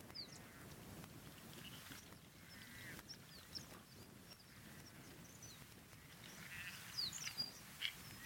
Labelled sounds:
Horned Lark (Eremophila alpestris)
- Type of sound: call
- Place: Nordfriesland (near Emmelsbüll-Horsbüll), Schleswig-Holstein, Germany
- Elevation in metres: 0
- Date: 2011-11-03 13:00
- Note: high pass filter, a big group looking for food